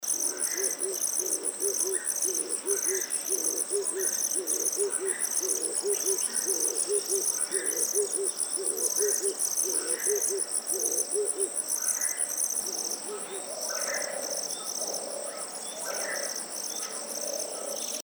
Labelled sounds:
Speckled Pigeon (Columba guinea)
- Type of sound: call
- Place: Wassadougou, Tambacounda, Tambacounda, Senegal
- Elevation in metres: 20
- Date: 2017-11-17 16:00
- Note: I'm curious if the first dove-like call that is heard in this recording is a Senegal Coucal. Also, can the purring that is heard towards the end be an Adamawa Turtle Dove?